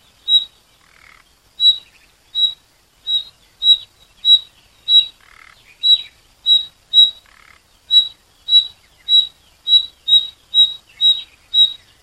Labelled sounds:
Common Nightingale (Luscinia megarhynchos)
- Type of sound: call